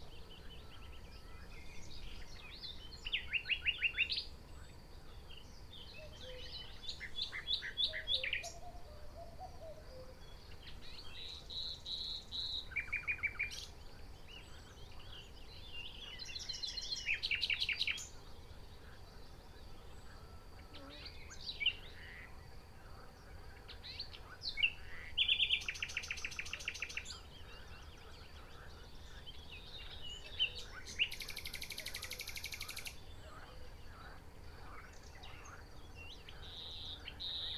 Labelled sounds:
Common Nightingale (Luscinia megarhynchos)
- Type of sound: song